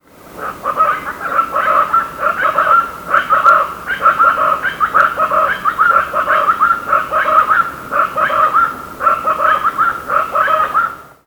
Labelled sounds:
Plain Chachalaca (Ortalis vetula)
- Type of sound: dawn song, song
- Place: Santuario Bosque de Niebla, Mexico
- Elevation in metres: 1400
- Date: 2016-04-12 06:40